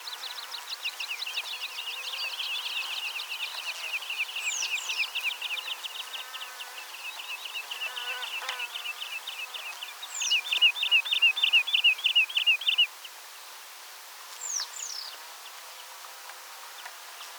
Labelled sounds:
Wood Sandpiper (Tringa glareola)
- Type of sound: song
- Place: Kautokeino kommune, Finnmark, Norway
- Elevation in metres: 320
- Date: 2021-07-03 05:00